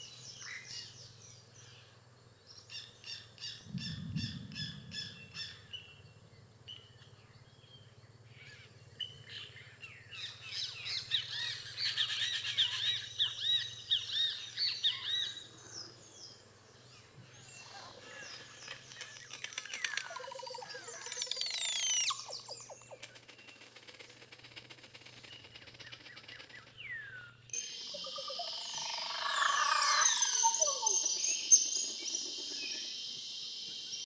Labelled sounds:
Crested Oropendola (Psarocolius decumanus)